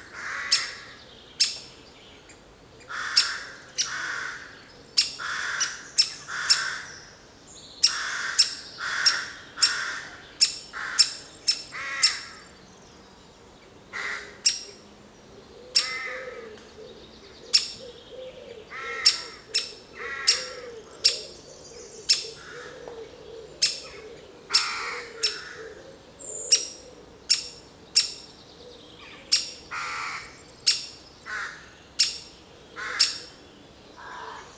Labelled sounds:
Great Spotted Woodpecker (Dendrocopos major)